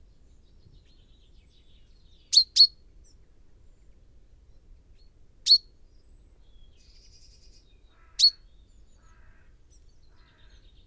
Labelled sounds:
Common Chaffinch (Fringilla coelebs)
- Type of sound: call